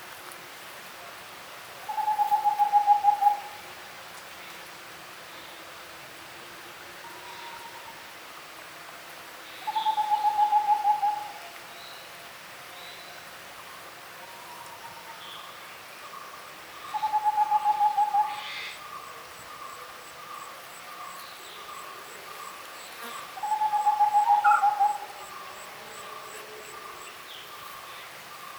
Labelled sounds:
Indian Scimitar Babbler (Pomatorhinus horsfieldii)
- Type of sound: call